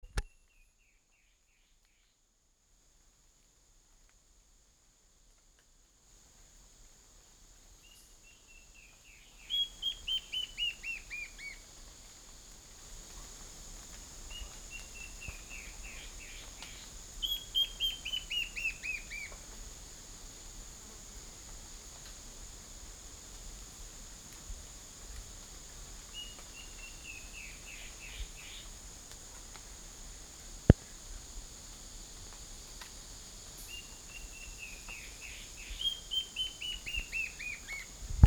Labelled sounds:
Imeri Warbling Antbird (Hypocnemis flavescens)
- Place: La Macarena, Meta, Colombia
- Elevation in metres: 240
- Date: 2021-05-13 08:30